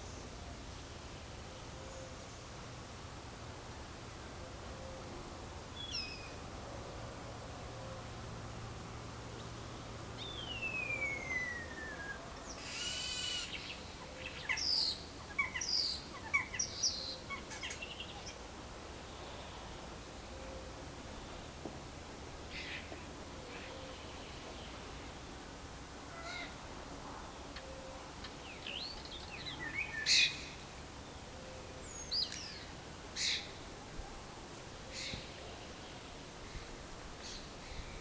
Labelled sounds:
Common Starling (Sturnus vulgaris)